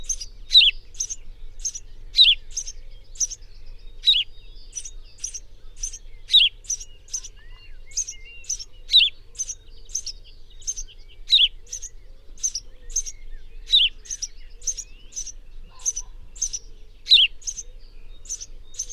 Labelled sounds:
Eurasian Tree Sparrow (Passer montanus)
- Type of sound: call
- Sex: male
- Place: Ryedale District (near Helperthorpe), North Yorkshire, England, United Kingdom
- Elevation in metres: 80
- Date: 2009-05-16 04:55